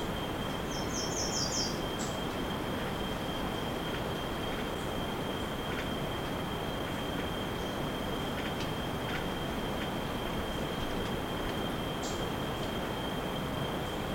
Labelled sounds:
Gorgeted Wood Quail (Odontophorus strophium)
- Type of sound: call